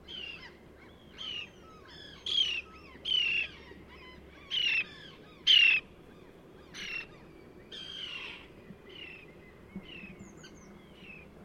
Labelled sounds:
Arctic Tern (Sterna paradisaea)
- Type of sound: call
- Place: Hällägern, Västerbotten, Sweden
- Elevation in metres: 5
- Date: 2012-07-26
- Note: Juvenile begging from a foraging adult bird